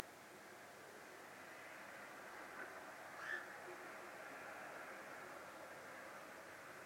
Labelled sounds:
Black-crowned Night Heron (Nycticorax nycticorax)
- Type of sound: flight call, nocturnal flight call
- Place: Résidence Bichat (near Châlons-en-Champagne), Marne, Grand Est, France
- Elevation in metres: 90
- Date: 2023-08-30 23:00